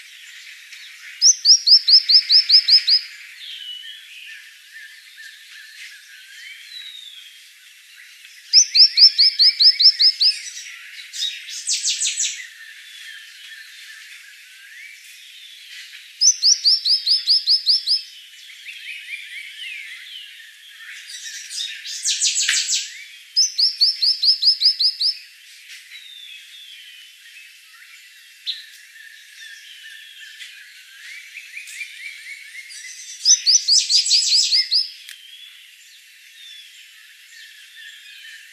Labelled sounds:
White-browed Gnatcatcher (Polioptila bilineata)
- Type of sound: song
- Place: Jorupe reserve, east of Macará, Loja, Ecuador
- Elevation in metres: 700
- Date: 2015-01-19 06:30